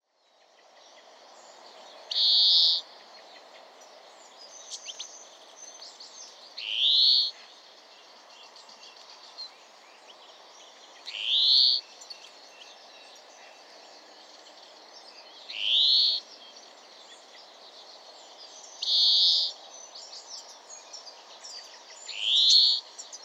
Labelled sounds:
European Greenfinch (Chloris chloris)
- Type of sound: call
- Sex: male
- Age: adult
- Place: Paseo do Ameneiral, Bertamiráns, Ames, Galicia, Spain
- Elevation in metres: 30
- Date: 2024-03-16 07:30
- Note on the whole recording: SNR 50 (ISO/ITU). HPF 300 Hz